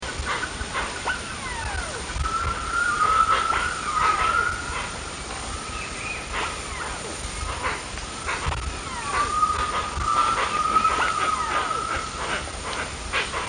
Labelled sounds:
Wattled Curassow (Crax globulosa)
- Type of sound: Calls (alarm calls probably), and wing sounds
- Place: Río Negro, Beni, Beni, Bolivia
- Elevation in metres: 150
- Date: 2001-08-24 17:24
- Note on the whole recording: Two females. The male also does this but I never recorded it (Bennett) Along a small stream in Varzea forest 10 km east of Rio Beni